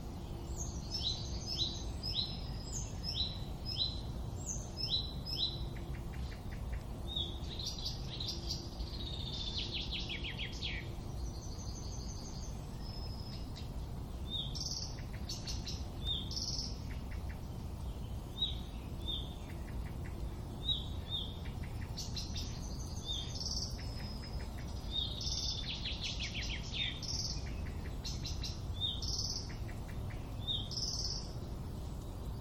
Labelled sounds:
Blyth's Reed Warbler (Acrocephalus dumetorum)
- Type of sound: imitation, song, mimicry/imitation
- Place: Region Hannover (near Langenhagen), Niedersachsen, Germany
- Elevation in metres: 50
- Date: 2021-06-24 05:50